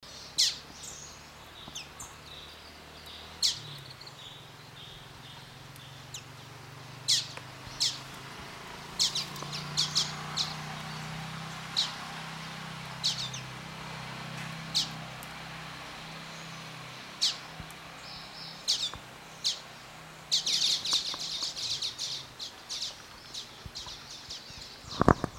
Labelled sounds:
Common Waxbill (Estrilda astrild)
- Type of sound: call, flight call
- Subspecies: jagoensis
- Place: Bom Successo, Sao Tome
- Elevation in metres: 1200
- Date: 2016-08-01 06:09